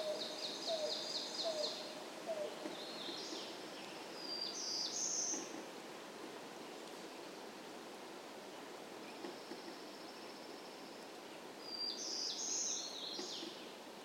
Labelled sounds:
Yellow-billed Cuckoo (Coccyzus americanus)
- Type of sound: song